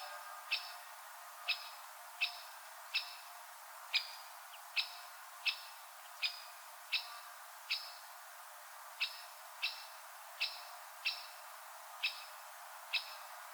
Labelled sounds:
Great Spotted Woodpecker (Dendrocopos major)
- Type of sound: call